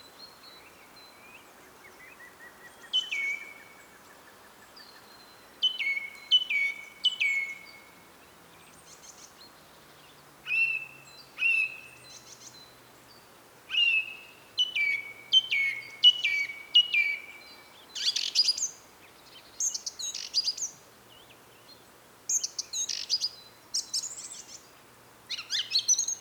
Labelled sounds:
Song Thrush (Turdus philomelos)
- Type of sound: song